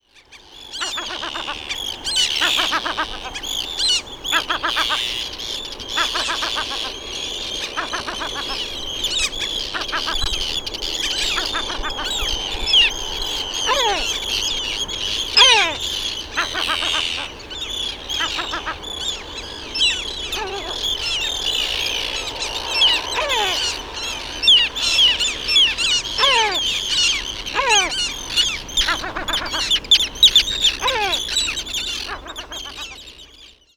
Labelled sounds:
Great Black-backed Gull (Larus marinus)
- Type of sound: alarm call, flight call
- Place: Hadsel, Nordland, Norway
- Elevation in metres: 90
- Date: 2015-07-15 15:30